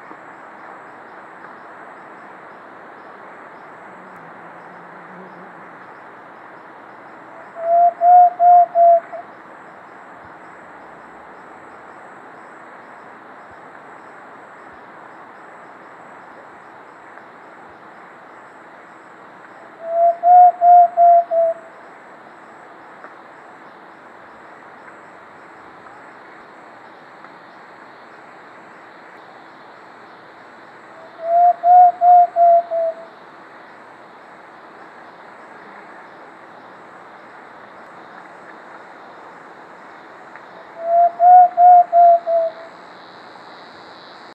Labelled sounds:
Thrush-like Antpitta (Myrmothera campanisona)